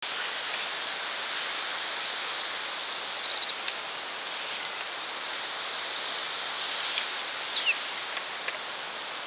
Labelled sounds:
Snow Bunting (Plectrophenax nivalis)
- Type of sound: flight call
- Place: Dąbkowice, Western Pomerania, Poland
- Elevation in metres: 0
- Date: 2014-11-02 11:30